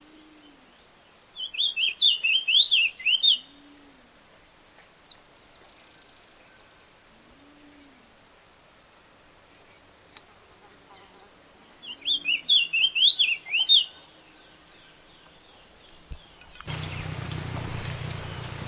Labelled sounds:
Cream-throated White-eye (Zosterops atriceps)
- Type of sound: song
- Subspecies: fuscifrons
- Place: Weda, Central Halmahera, North Maluku, Indonesia
- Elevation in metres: 200
- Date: 2013-09-16 10:00
- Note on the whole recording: Unknown bird possible raptor in the background at 0:42, this is two recordings of the same bird. I cut out the middle when a car drove past and moved farther in to where it was singing in a tall tree overlooking some agriculture